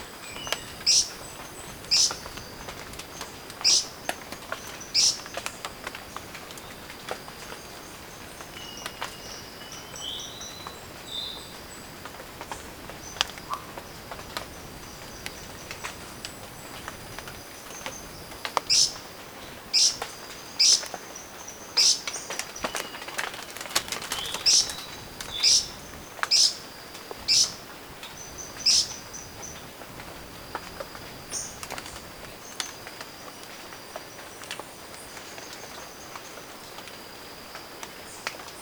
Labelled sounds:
White-whiskered Hermit (Phaethornis yaruqui)
- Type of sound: song